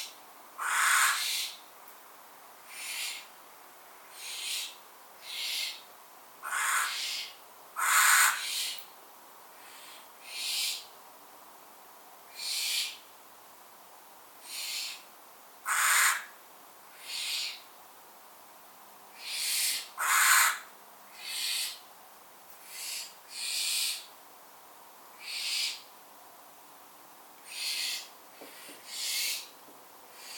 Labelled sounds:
Western Barn Owl (Tyto alba)